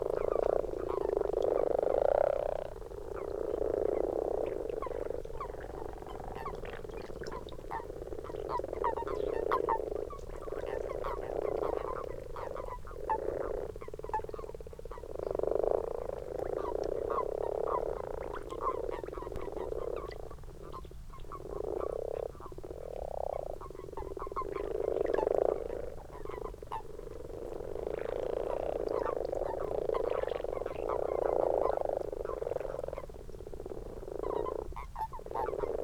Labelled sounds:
Common Frog (Rana temporaria)
- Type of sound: advertisement call